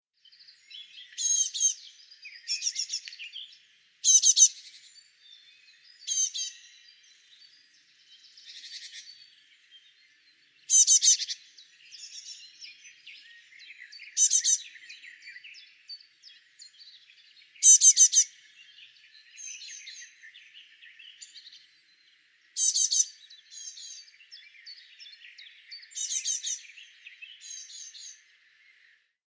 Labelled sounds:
Great Tit (Parus major)
- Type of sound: call
- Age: juvenile
- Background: Tuinfluiter)
- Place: Bruinbos, Munte, Oost--Vlaanderen, Belgium
- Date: 2008-05-28 08:10